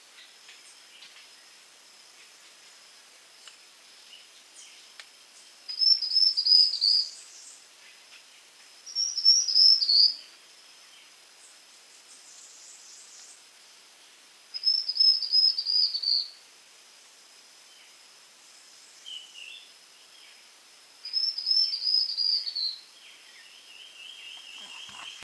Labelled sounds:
Squamate Antbird (Myrmoderus squamosus)
- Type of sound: song